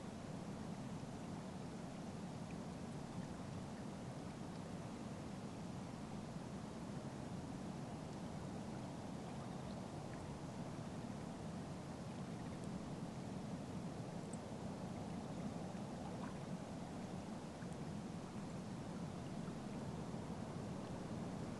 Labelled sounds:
Song Thrush (Turdus philomelos)
- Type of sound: nocturnal flight call
- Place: Derrynafinnia, County Cork, Ireland
- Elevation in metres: 0
- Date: 2022-10-13 04:30